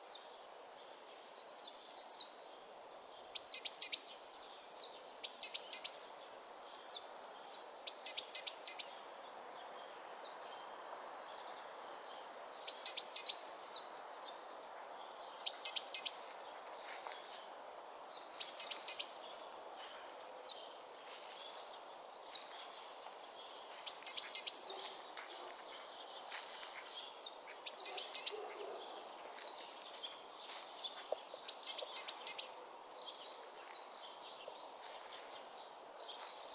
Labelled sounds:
Great Tit (Parus major)
- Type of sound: song